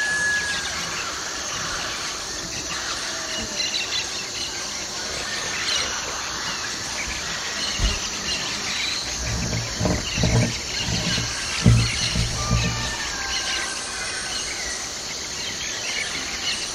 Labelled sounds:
Western Striolated Puffbird (Nystalus obamai)
- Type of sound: song